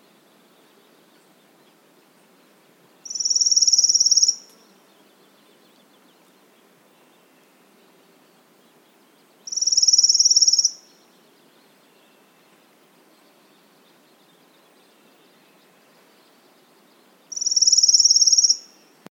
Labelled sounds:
Pale-legged Leaf Warbler (Phylloscopus tenellipes)
- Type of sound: song